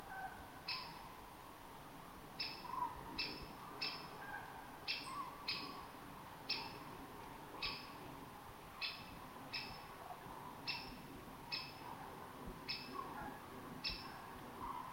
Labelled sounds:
Great Spotted Woodpecker (Dendrocopos major)
- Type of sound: call
- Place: Forêt d'Orient Natural Regional Park (near Dienville), Aube, Grand Est, France
- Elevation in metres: 150
- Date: 2018-11-03 12:30